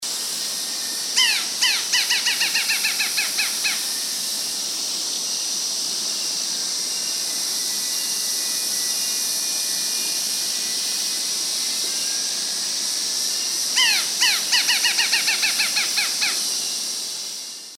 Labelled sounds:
Grey-hooded Flycatcher (Mionectes rufiventris)
- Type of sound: song
- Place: Conceicao do Castelo. Fazenda Pindobas IV, Brazil
- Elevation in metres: 1100
- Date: 2001-01-28 09:40
- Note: Mata da Pingadeira. Montane humid forest